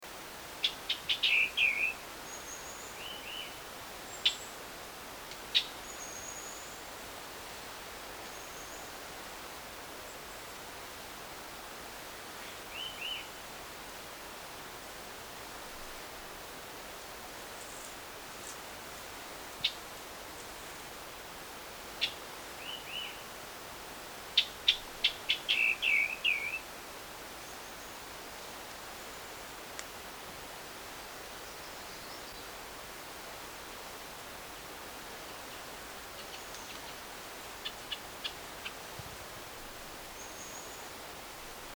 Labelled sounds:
Long-billed Bernieria (Bernieria madagascariensis)
- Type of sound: song
- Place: Ranomafana National Park, Madagascar
- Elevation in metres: 950
- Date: 1993-10-21
- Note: Previously published on AVoCet as AV10327. Certainty: 100%. ID determined by: not specifically indicated; recordist normally sees birds recorded and indicates if any question. GPS: Google Earth